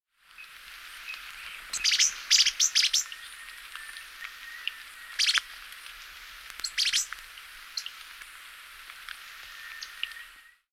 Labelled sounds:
Rufous-breasted Chat-Tyrant (Ochthoeca rufipectoralis)
- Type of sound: duet
- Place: Siberia near Comarapa, Santa Cruz 2400 -, Bolivia
- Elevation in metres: 2700
- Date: 1994-12-24 07:30